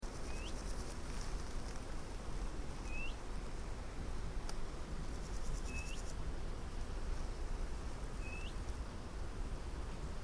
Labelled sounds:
Willow Warbler (Phylloscopus trochilus)
- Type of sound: call
- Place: Évosges, Ain, Auvergne-Rhône-Alpes, France
- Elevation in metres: 900
- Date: 2019-07-08 14:00